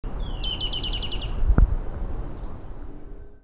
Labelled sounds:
Golden-faced Tyrannulet (Zimmerius chrysops)
- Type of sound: song
- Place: Envigado, Antioquia, Colombia
- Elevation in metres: 2600
- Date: 2017-10-14 13:33
- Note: These is a forest with lots of pines but some native forest as well. Very low acoustic activiy when this bird was recorded